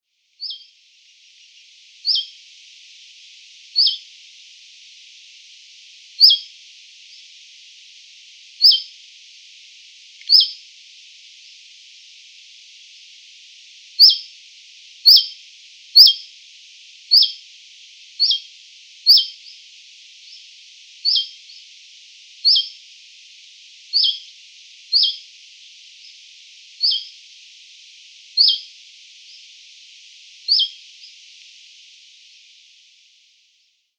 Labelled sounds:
Common Chiffchaff (Phylloscopus collybita)
- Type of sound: call
- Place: Kiesgrube Tettnanger Wald Tettnang Bodenseekreis FN, Baden-Württemberg, Germany
- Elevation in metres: 420
- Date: 2017-08-20 11:30